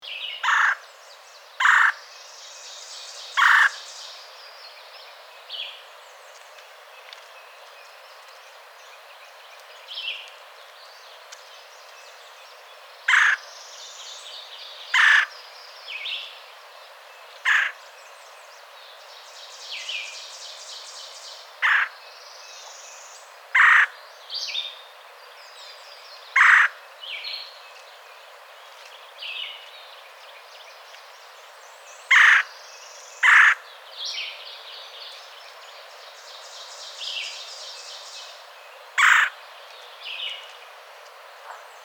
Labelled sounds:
Red-bellied Woodpecker (Melanerpes carolinus)
- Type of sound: call
- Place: Steel Creek, Buffalo National River, Madison Co., Arkansas, United States
- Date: 2009-04-26 09:50